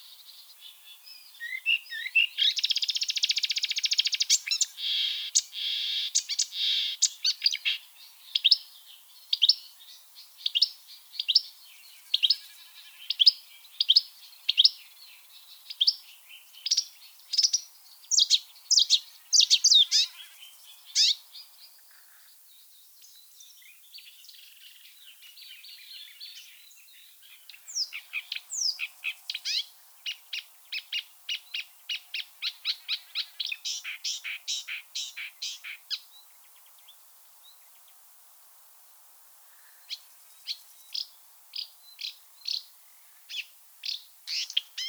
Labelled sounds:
Marsh Warbler (Acrocephalus palustris)